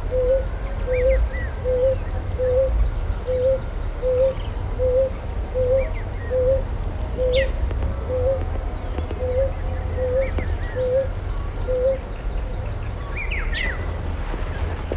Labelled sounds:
Ruddy Ground Dove (Columbina talpacoti)
- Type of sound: song